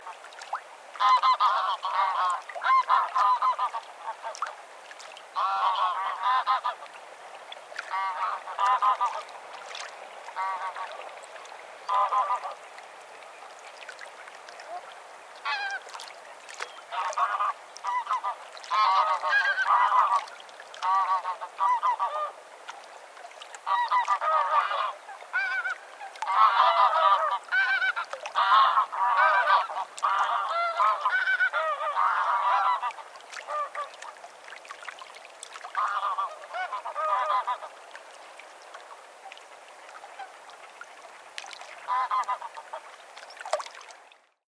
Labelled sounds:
Greylag Goose (Anser anser)
- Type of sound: call, flight call
- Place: Chablais de Cudrefin, VD, Switzerland
- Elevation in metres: 420
- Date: 2019-09-23 09:30